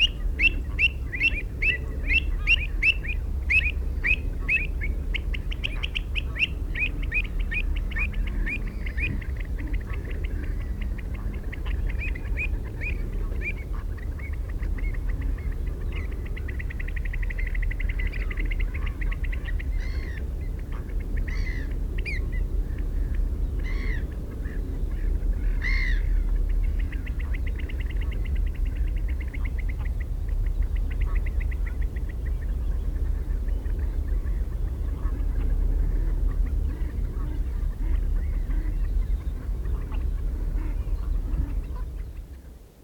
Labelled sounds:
Pied Avocet (Recurvirostra avosetta)
- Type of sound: call